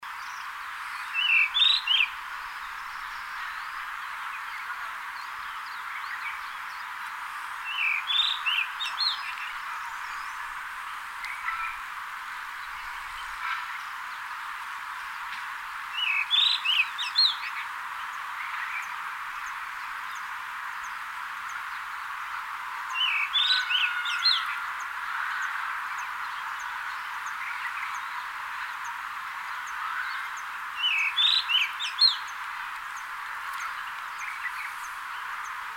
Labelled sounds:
Kurrichane Thrush (Turdus libonyana)
- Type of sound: song
- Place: Hotel Cardoso, Maputo, Mozambique
- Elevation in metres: 60
- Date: 2018-11-08 16:00
- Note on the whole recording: Editing: High-pass filter, cutoff frequency 1kHz, some amplification. Equipment: Olympus WS-822 digital recorder with internal microphone